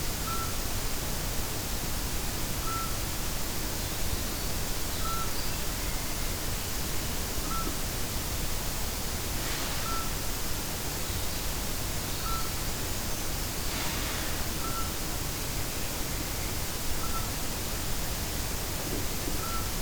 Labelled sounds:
Eurasian Scops Owl (Otus scops)
- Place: Cuenca Alta del Manzanares (near Soto del Real), Madrid, Community of Madrid, Spain
- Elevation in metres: 1000
- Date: 2023-04-11 03:30